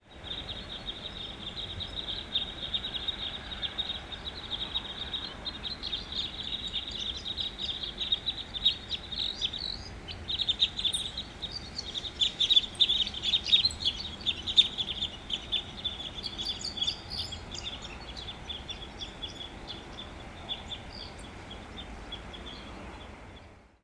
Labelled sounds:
Parrot Crossbill (Loxia pytyopsittacus)
- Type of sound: flight call, song
- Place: Kåddis, Umeå, Västerbottens län, Sweden
- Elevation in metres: 60
- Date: 2022-08-22 06:00